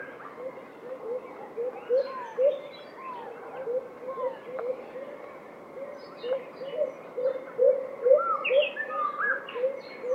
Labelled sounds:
Blue-capped Motmot (Momotus coeruliceps)
- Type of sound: call
- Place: Santuario Bosque de Niebla, Mexico
- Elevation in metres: 1400
- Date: 2016-04-12 07:00